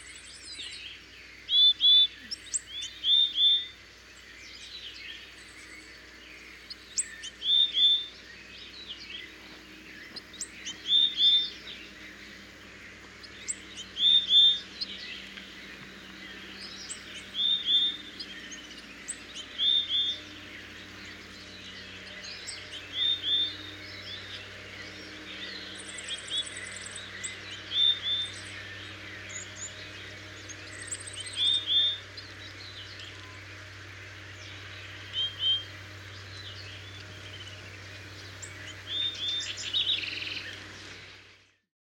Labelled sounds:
Yellow-crowned Euphonia (Euphonia luteicapilla)
- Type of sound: call